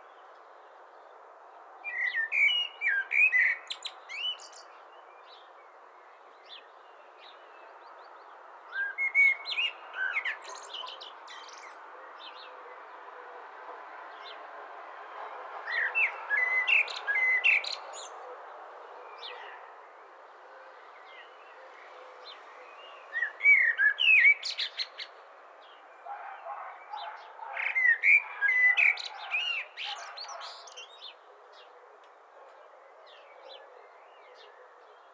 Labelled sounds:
Common Blackbird (Turdus merula)
- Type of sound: song